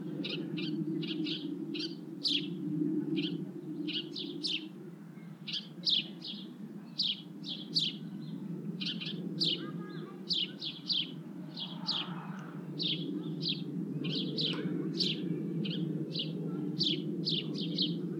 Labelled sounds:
House Sparrow (Passer domesticus)
- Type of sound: call, song
- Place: Bobingen / Schwettinger -in Bayern, Germany
- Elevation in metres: 516
- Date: 2022-03-23